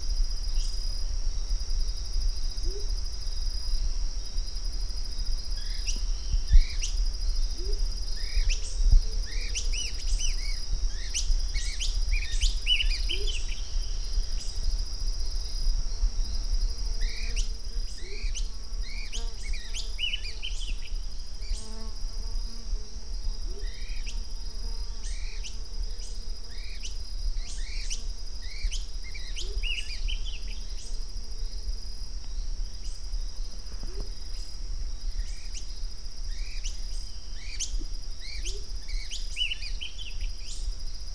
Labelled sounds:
Baird's Flycatcher (Myiodynastes bairdii)
- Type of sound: dawn song